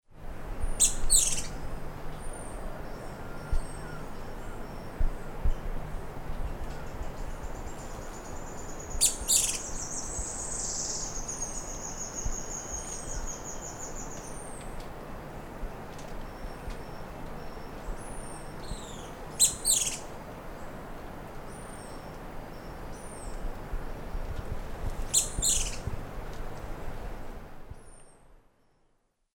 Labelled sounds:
Slaty-capped Flycatcher (Leptopogon superciliaris)
- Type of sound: song
- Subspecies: superciliaris
- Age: adult
- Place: Vía a las Cascadas, Mindo, Pichincha, Ecuador
- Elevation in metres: 1300
- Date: 2018-06-10 08:31
- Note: Calls from an adult; another individual heard in the background and fledglings were nearby. Habitat: older secondary forest